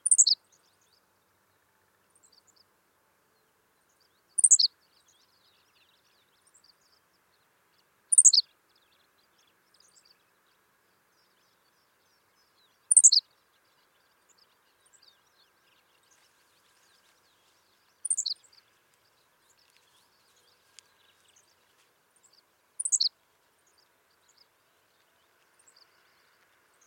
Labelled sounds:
Henslow's Sparrow (Centronyx henslowii)
- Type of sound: song